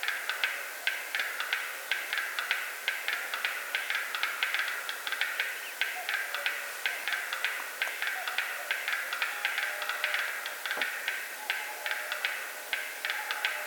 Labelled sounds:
Black-billed Capercaillie (Tetrao urogalloides)